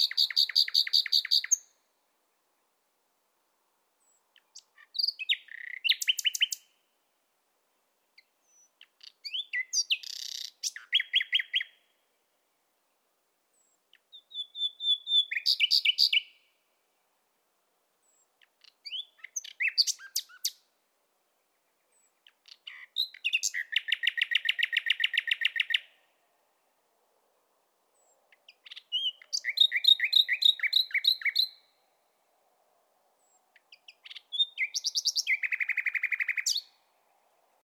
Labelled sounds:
Common Nightingale (Luscinia megarhynchos)
- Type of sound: song